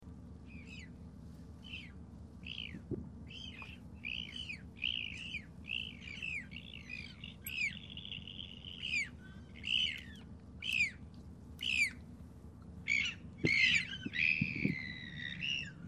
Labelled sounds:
Ivory Gull (Pagophila eburnea)
- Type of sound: call
- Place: Norwegian sea, Norway
- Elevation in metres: 0
- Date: 2016-05-28 21:36
- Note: Calling birds of a group of 5 flying over the boat